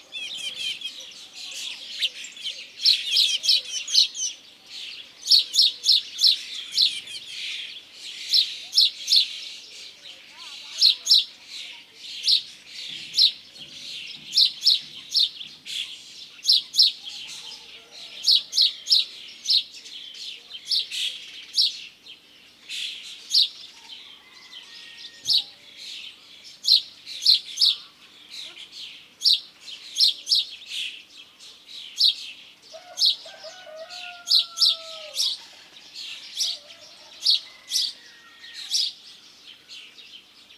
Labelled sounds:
House Sparrow (Passer domesticus)
- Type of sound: call